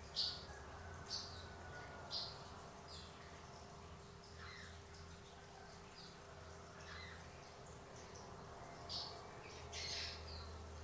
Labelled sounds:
Eurasian Crag Martin (Ptyonoprogne rupestris)